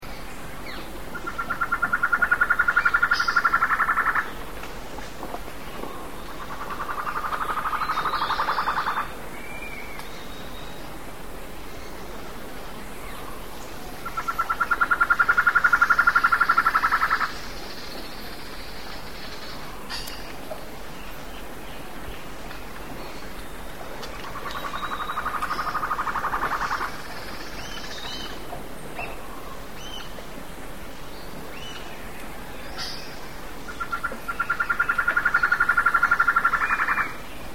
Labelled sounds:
Amazonian Antshrike (Thamnophilus amazonicus)
- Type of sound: song
- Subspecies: amazonicus
- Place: Flor d'Oro, Noel Kempff Mercado NP, Santa Cruz, Bolivia
- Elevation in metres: 200
- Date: 1993-04-07 10:00
- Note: A pair. Swamp Trail